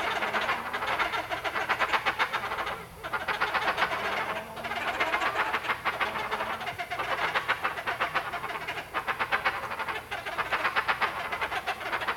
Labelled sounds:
Chaco Chachalaca (Ortalis canicollis)
- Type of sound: call